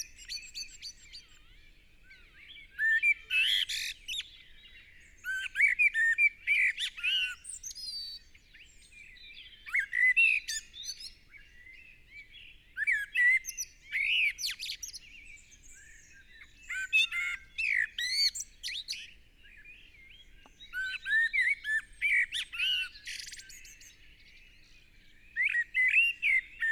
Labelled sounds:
Common Blackbird (Turdus merula)
- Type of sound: song
- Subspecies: merula
- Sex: male
- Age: adult
- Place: Ryedale District (near Helperthorpe), North Yorkshire, England, United Kingdom
- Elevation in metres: 80
- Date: 2020-04-09 06:30